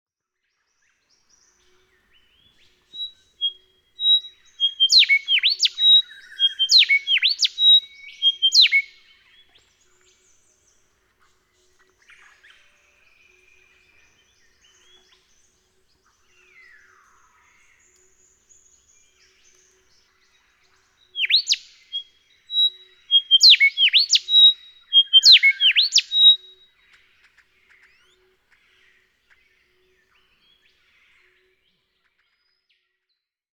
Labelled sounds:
Pilotbird (Pycnoptilus floccosus)
- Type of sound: song
- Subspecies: sandlandi
- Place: Burralow Creek Campground, Blue Mountains, Australia
- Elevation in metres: 320
- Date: 2017-10-16 07:30